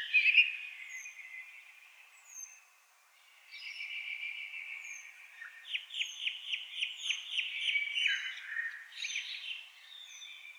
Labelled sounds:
Chinese Blackbird (Turdus mandarinus)